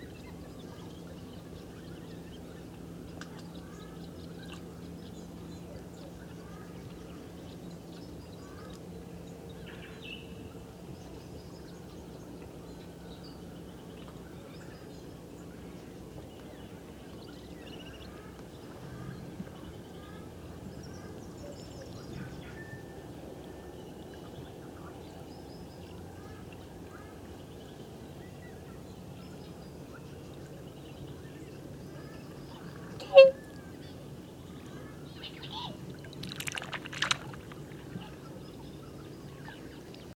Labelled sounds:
Black Swan (Cygnus atratus)
- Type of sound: call